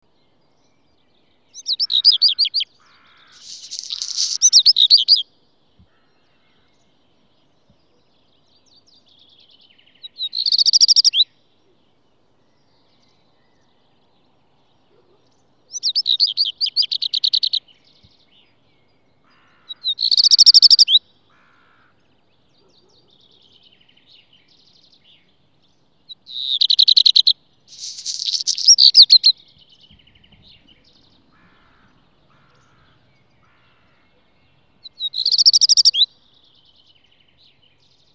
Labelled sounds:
Black Redstart (Phoenicurus ochruros)
- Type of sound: song
- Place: La Vanoise National Park (near Aussois), Savoie, Rhone-Alpes, France
- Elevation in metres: 1500
- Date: 1997-05-06 07:00